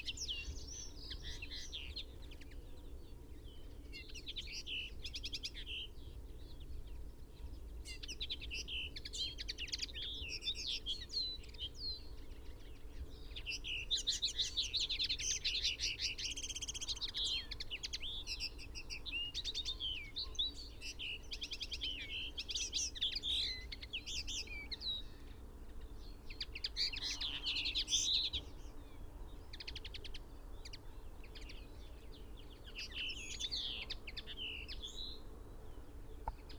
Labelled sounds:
Common Linnet (Linaria cannabina)